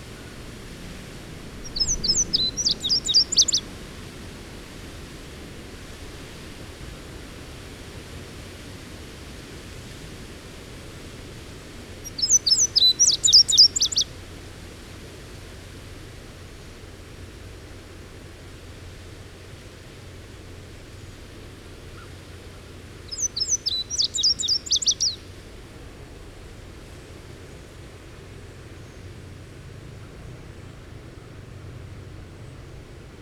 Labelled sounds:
Indigo Bunting (Passerina cyanea)
- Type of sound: song
- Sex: male
- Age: adult
- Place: Mont Royal Cemetery, Montréal, Québec, Canada
- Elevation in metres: 160
- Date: 2023-06-27 13:30
- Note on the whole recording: Male bird singing from the very top of a tall deciduous tree for several minutes. Background hiss is mostly from the sound of leaves in the wind. No filters applied, normalized to -3dB